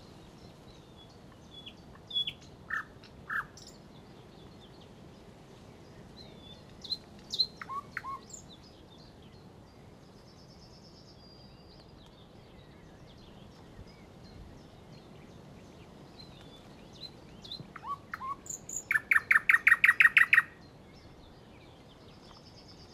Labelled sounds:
Thrush Nightingale (Luscinia luscinia)
- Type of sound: song
- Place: Ustya, Mykolaivs'kyi district, L'vivs'ka oblast, Ukraine
- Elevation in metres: 260
- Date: 2021-06-06 11:30